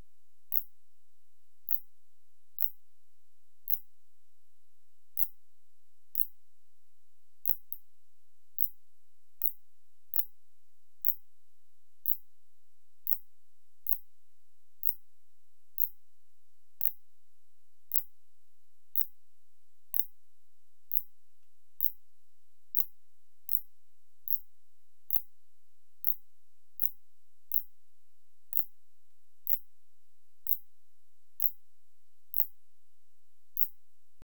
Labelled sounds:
Mediterranean Katydid (Phaneroptera nana)
- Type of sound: ? calling song